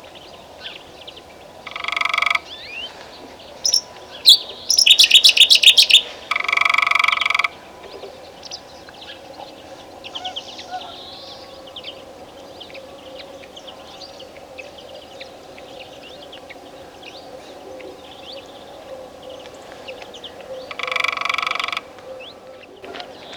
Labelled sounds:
Lesser Spotted Woodpecker (Dryobates minor)
- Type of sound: call, drumming
- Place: Comarca Metropolitana de Sevilla (near Poblado de Alfonso XIII), Sevilla, Andalucía, Spain
- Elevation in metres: 0
- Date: 2023-02-26 09:30